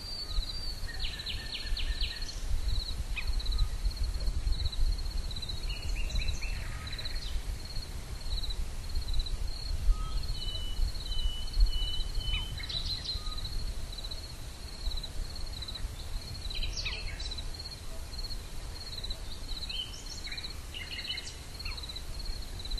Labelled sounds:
Common Nightingale (Luscinia megarhynchos)
- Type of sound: song